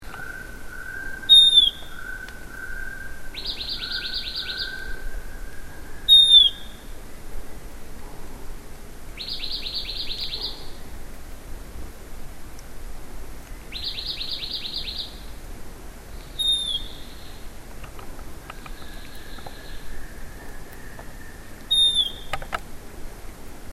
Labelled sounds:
Long-billed Wren-Babbler (Napothera malacoptila)
- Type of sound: song
- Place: Yongkala, Bhutan
- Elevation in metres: 1600
- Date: 2011-07-04 17:56